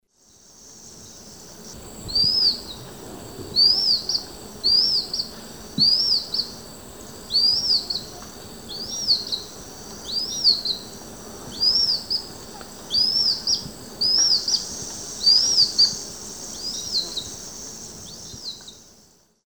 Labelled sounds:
Double-toothed Kite (Harpagus bidentatus)
- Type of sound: begging call
- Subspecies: bidentatus
- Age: juvenile
- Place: Sucumbíos: 'La Selva Jungle Lodge', n bank Río Napo, Ecuador
- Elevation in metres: 220